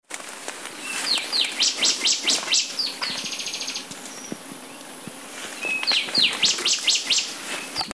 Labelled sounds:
Cinnamon Bracken Warbler (Bradypterus cinnamomeus)
- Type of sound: song
- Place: Volcanoes National Park, Rwanda
- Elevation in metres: 2300
- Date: 2010-10-23 08:30